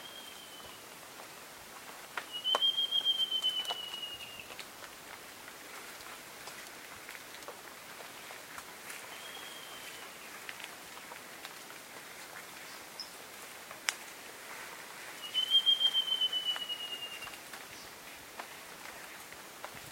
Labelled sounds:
Slaty-crowned Antpitta (Grallaricula nana)
- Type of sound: song